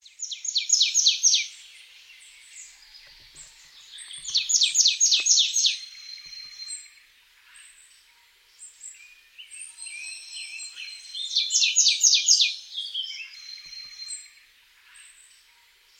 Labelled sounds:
Marsh Tit (Poecile palustris)
- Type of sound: song
- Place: Gmina Białowieża (near Budy), hajnowski, podlaskie, Poland
- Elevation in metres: 160
- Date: 2011-05-22 07:30